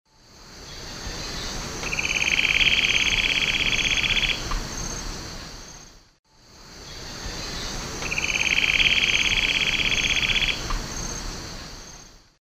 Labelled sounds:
Chestnut-belted Gnateater (Conopophaga aurita)
- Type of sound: song
- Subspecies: occidentalis
- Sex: male
- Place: Sucumbíos: 'La Selva Jungle Lodge', n bank Río Napo, Ecuador
- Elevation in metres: 220